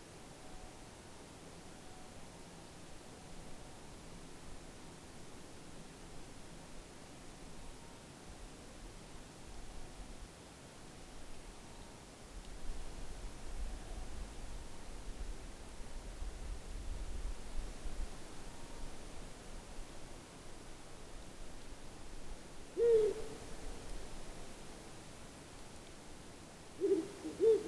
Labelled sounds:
Ural Owl (Strix uralensis)
- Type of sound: male song(compound hooting)